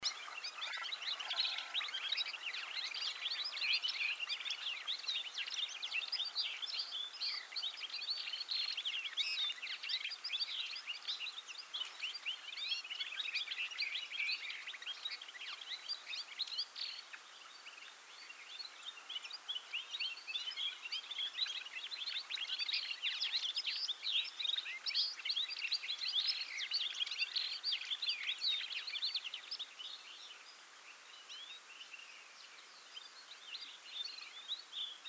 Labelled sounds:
Yemen Linnet (Linaria yemenensis)
- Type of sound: song
- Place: Dahna Falls مطعم ومنتجع واجهة تنومة (near Tanomah), Tanomah, Aseer Province, Saudi Arabia
- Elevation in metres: 2200
- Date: 2021-12-03 08:21